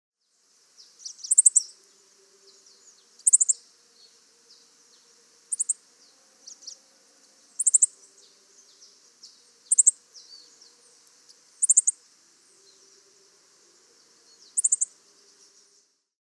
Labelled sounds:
Abyssinian Slaty Flycatcher (Melaenornis chocolatinus)
- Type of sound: call
- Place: Ghion park, Addis Ababa, Ethiopia
- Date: 2015-11-29 11:00